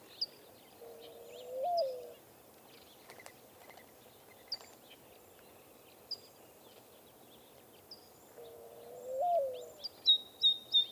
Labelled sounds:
Mourning Dove (Zenaida macroura)
- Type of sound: song